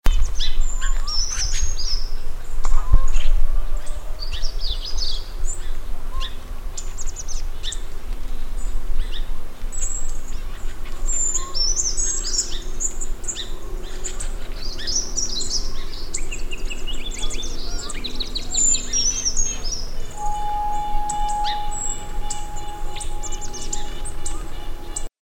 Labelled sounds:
Song Sparrow (Melospiza melodia)